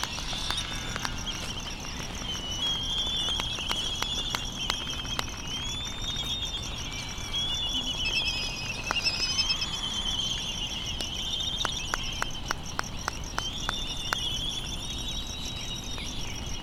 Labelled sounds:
Laysan Albatross (Phoebastria immutabilis)